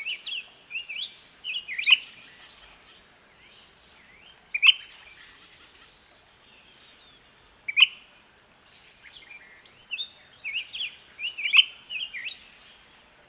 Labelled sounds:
Ash-throated Flycatcher (Myiarchus cinerascens)
- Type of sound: call